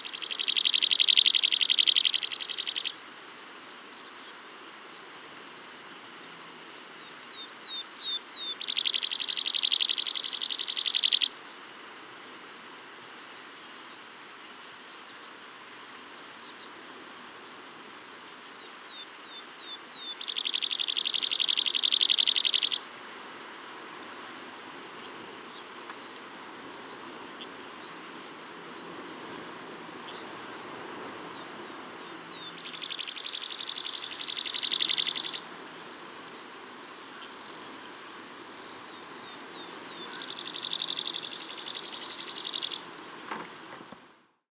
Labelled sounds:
Cinnamon Bracken Warbler (Bradypterus cinnamomeus)
- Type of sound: song